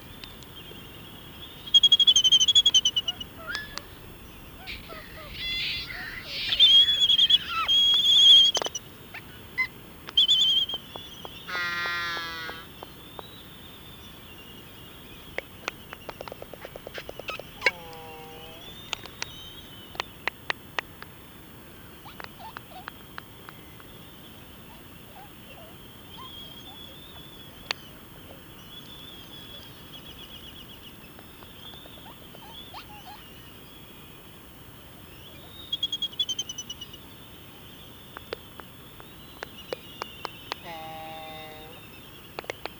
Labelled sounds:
Laysan Albatross (Phoebastria immutabilis)
- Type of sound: call, bill clappering
- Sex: female, male
- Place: Sand Island, Midway Atoll, United States
- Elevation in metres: 0
- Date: 1997-12-26
- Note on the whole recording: Laysan albatross soundscape ... unfiltered ... parabolic ... calls and bill clapperings ... eh ... eh ... eh ... calls